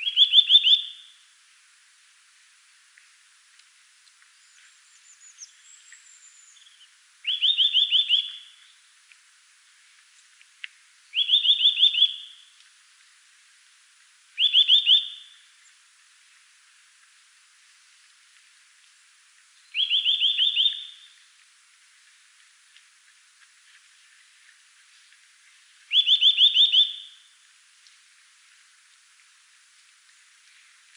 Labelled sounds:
Eurasian Nuthatch (Sitta europaea)
- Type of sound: song